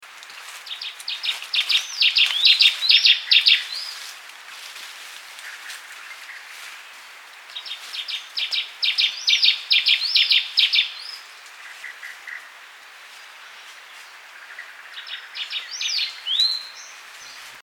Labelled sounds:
Evergreen Forest Warbler (Bradypterus lopezi)
- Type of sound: song
- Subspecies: usambarae
- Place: Vicongwa Camp area, Udzungwa NP, Iringa Region, Tanzania
- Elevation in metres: 1360
- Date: 2017-10-07 10:05